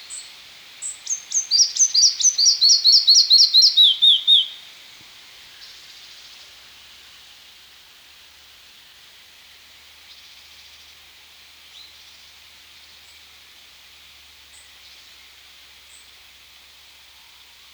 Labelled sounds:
Red-breasted Flycatcher (Ficedula parva)